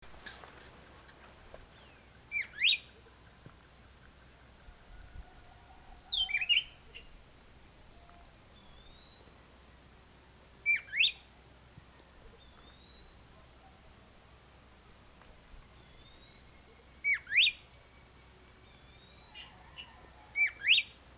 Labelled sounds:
Grey-breasted Wood Wren (Henicorhina leucophrys)
- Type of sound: song
- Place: San Pedro de los Milagros, Antioquia, Colombia
- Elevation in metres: 2600
- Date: 2019-04-26 08:30